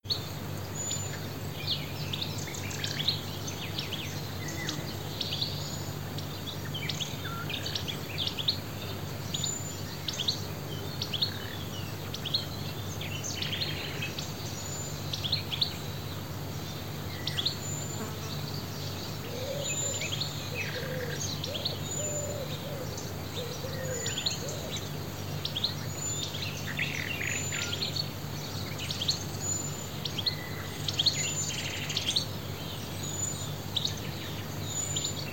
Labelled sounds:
European Goldfinch (Carduelis carduelis)
- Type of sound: call
- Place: Cuenca Alta del Manzanares (near Soto del Real), Madrid, Comunidad de Madrid, Spain
- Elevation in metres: 900
- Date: 2020-05-23 10:01